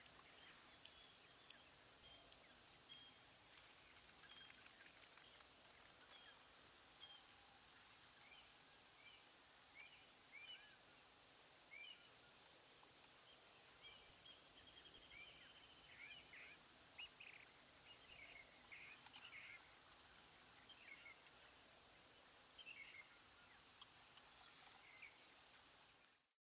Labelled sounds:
California Towhee (Melozone crissalis)
- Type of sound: call